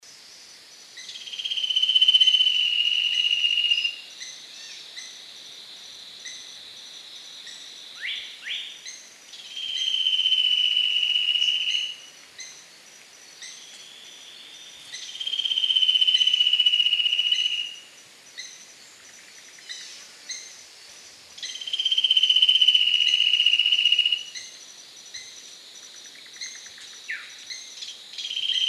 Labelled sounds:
Trilling Gnatwren (Ramphocaenus melanurus)
- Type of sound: song
- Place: Estação Ecológica de Murici, Murici, Alagoas, Brazil
- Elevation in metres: 600
- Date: 2018-03-04 13:30
- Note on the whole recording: DCB 746-7